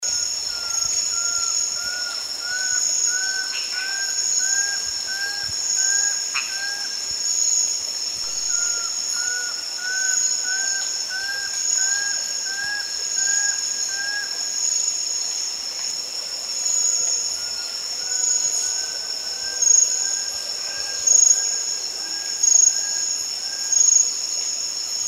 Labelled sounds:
Slaty-backed Forest Falcon (Micrastur mirandollei)
- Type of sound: song
- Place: La Marea, Darien, Panama
- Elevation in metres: 200
- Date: 2009-01-21
- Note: Singing somewhere upslope of us in the distance